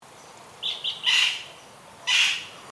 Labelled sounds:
Jamaican Woodpecker (Melanerpes radiolatus)
- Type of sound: call
- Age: adult
- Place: Hotel Mockingbird Hill, Drapers, Portland Parish, Jamaica
- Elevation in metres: 130
- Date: 2024-02-09 06:30
- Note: About 10m away on forested grounds of hotel